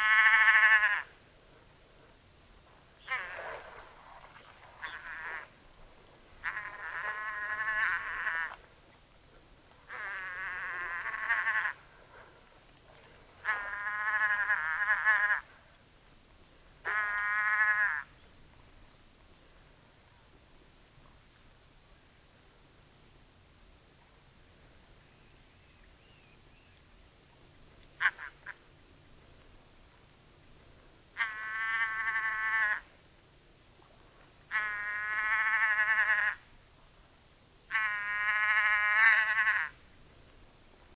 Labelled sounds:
Emperor Goose (Anser canagicus)
- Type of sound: call